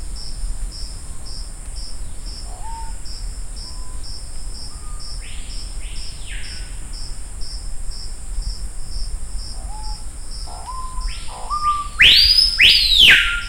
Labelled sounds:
Screaming Piha (Lipaugus vociferans)
- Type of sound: lekking